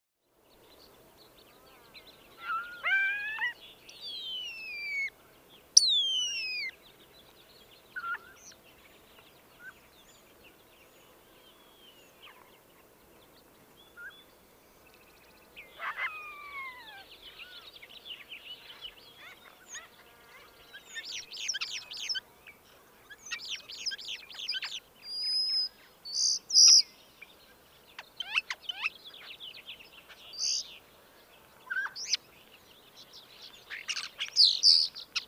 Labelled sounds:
Common Starling (Sturnus vulgaris)
- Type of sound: song
- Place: Pine Creek Rd off Sunrise Hwy, Cleveland National Forest. San Diego Co, California, United States
- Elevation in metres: 1600
- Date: 2013-05-09 12:03
- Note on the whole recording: on stump in burn area; much mimicry, including Northern Flicker, Nuttall's Woodpecker, Mountain Quail, Mountain Chickadee, California Towhee, Acorn Woodpecker, Killdeer, and perhaps American Kestrel and Common Poorwill